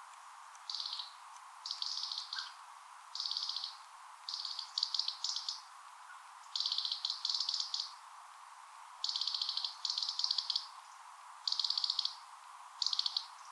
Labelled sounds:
Red-breasted Flycatcher (Ficedula parva)
- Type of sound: call